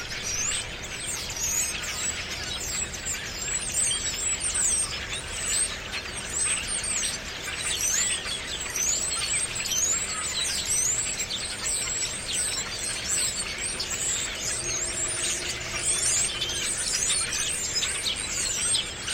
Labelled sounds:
Common Starling (Sturnus vulgaris)
- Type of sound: song